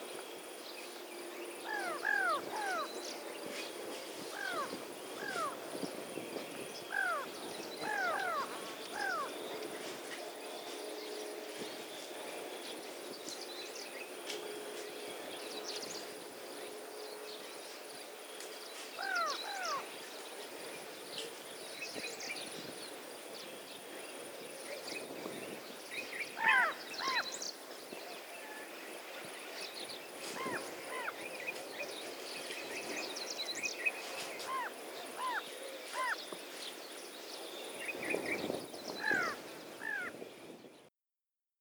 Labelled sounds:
Fan-tailed Raven (Corvus rhipidurus)
- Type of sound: call
- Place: Dhofar Governorate, Oman
- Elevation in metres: 700
- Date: 2021-11-08 16:30
- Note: same ind. as XC687329